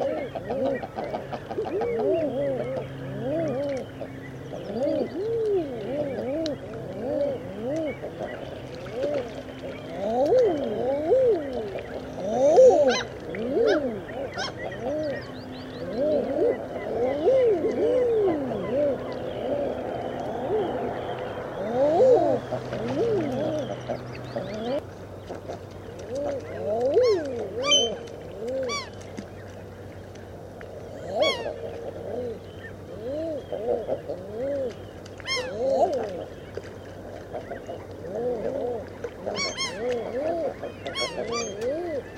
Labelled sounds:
Common Eider (Somateria mollissima)
- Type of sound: song